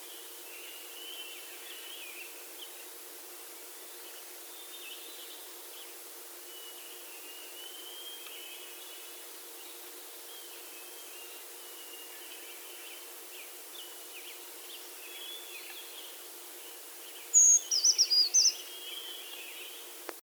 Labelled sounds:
Brown Creeper (Certhia americana)
- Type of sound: song